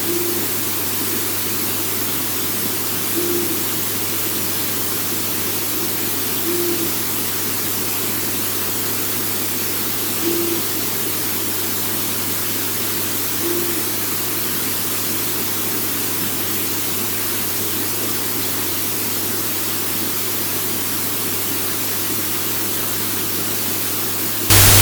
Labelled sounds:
Long-eared Owl (Asio otus)
- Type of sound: song